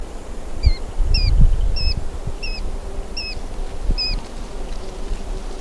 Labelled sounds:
Plain-breasted Hawk (Accipiter ventralis)
- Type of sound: call
- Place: Paucartambo Province, Cusco, Peru
- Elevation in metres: 1500
- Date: 2014-08-03 07:00
- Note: Calling in flight